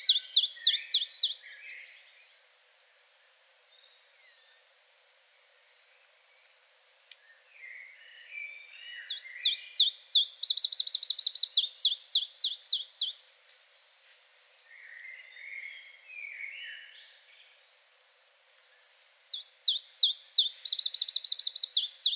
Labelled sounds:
Iberian Chiffchaff (Phylloscopus ibericus)
- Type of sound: song